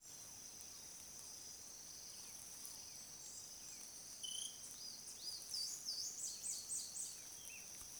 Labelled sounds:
Scale-crested Pygmy Tyrant (Lophotriccus pileatus)
- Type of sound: subsong
- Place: Reserva Natural de las Aves El Pangán, Carretera a Barbacoas, Junin, Nariño., Colombia
- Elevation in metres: 1000
- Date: 2020-01-17 07:54
- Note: La grabación fue realizada en un transecto a borde del camino de la Reserva El Pangan con un dispositivo móvil Samsung J5 y la app Recforge II. Borde de Borque Nublado Premontano hacia el litoral noroccidental